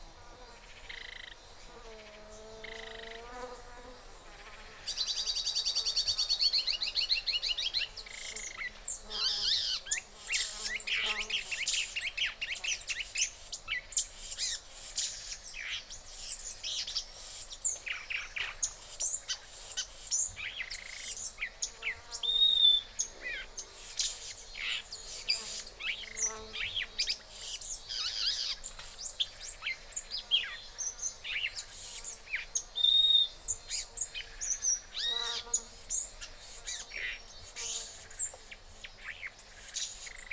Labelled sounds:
Violaceous Euphonia (Euphonia violacea)
- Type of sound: song
- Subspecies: aurantiicollis
- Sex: male
- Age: adult
- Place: Lagoa dos Gatos, Pernambuco, Brazil
- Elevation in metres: 550
- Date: 2023-11-17 12:04